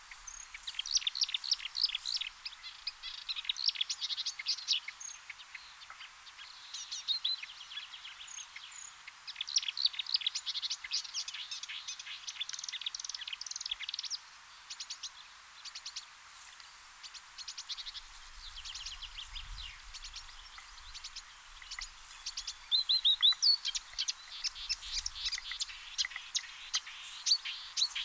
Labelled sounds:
Marsh Warbler (Acrocephalus palustris)
- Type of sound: song